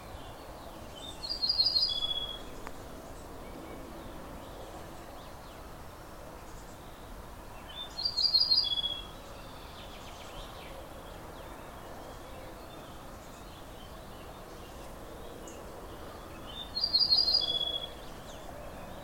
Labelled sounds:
Ortolan Bunting (Emberiza hortulana)
- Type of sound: song
- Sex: male
- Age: adult
- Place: Apácatorna, Ajka District, Veszprém, Hungary
- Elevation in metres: 140
- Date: 2019-06-29 08:30
- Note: No modification. The bird sang from a small wood, in the canopy